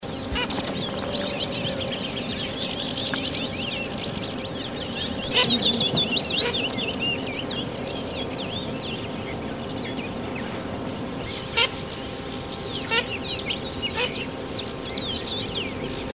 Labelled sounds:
Garganey (Spatula querquedula)
- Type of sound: call
- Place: Karhuoja, Finland
- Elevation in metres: 5
- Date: 1982-06-30
- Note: Ref. tape 2A 242-248